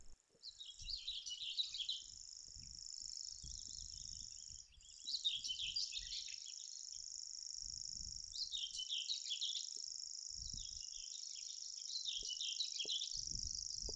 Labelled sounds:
Common Grasshopper Warbler (Locustella naevia)
- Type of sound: song
- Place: Hjälstaviken, Husby-Sjutolft, Uppland, Sweden
- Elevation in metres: 0
- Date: 2021-05-18 07:00
- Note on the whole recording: Recorded in Hjälstavikens northern parts with Zoom H5 handy recorder